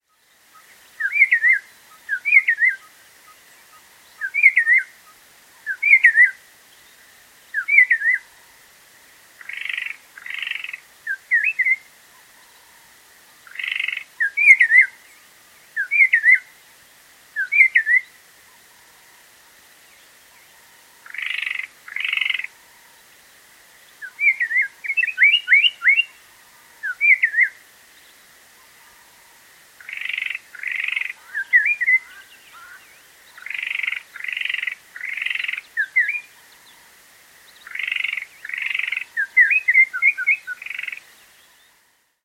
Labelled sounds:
Chorister Robin-Chat (Cossypha dichroa)
- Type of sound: alarm call, imitation, song, mimicry/imitation
- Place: Ndlambe Local Municipality (near Bathurst), Western District, Eastern Cape, South Africa
- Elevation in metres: 180
- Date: 2022-09-10 07:40